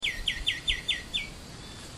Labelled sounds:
White-winged Becard (Pachyramphus polychopterus)
- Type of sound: song
- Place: Banhado do Maçarico, Rio Grande, Rio Grande do Sul, Brazil
- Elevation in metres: 12
- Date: 2012-01-29 12:00
- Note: After playback; in forest patch adjacent to sawgrass wetland and grassland